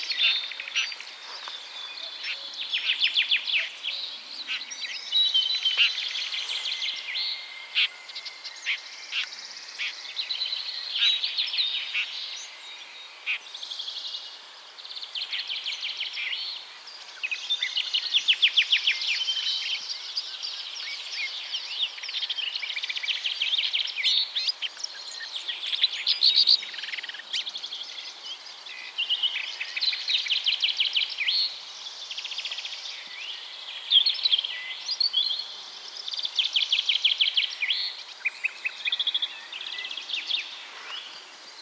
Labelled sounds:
Red-backed Shrike (Lanius collurio)
- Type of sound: call, song
- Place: Forêt Domaniale des Trois Pignons (near Arbonne-la-Forêt), Seine-et-Marne, Île-de-France, France
- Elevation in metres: 70
- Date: 2019-05-19 07:00